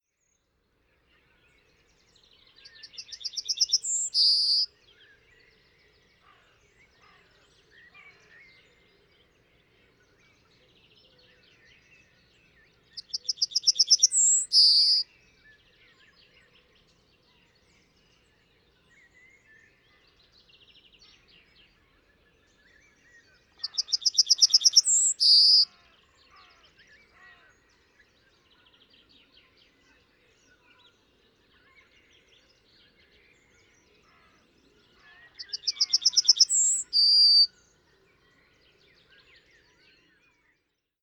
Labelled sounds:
Yellowhammer (Emberiza citrinella)
- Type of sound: song
- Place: Barchem, Lochem, Gelderland, Netherlands
- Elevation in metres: 20
- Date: 2018-03-11 08:00